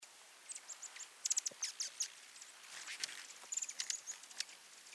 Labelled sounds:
Purple-collared Woodstar (Myrtis fanny)
- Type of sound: call
- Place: Lomas de Lachay, Lima, Peru
- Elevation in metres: 150
- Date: 2013-12-12 09:00
- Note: Chase notes from an unseen bird in a blooming mass of Nicotinia near the entrance hut. Hundreds of hummingbirds of three species present here. The deeper calls near the end were from Rhodopis vesper